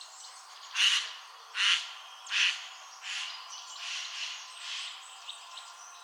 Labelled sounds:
Eurasian Jay (Garrulus glandarius)
- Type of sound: call
- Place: Fontaine-le-Comte, Vienne, Nouvelle-Aquitaine, France
- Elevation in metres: 140
- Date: 2020-04-04 13:05